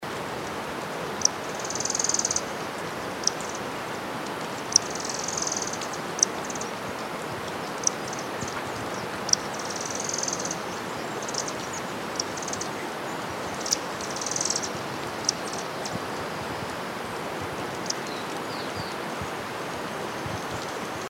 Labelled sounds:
Chestnut-winged Cinclodes (Cinclodes albidiventris)
- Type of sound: song
- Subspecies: albidiventris
- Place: Morona-Santiago: Tambo de Ashilán, upper Río Upano, Ecuador
- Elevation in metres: 3150
- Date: 1993-05-30 06:45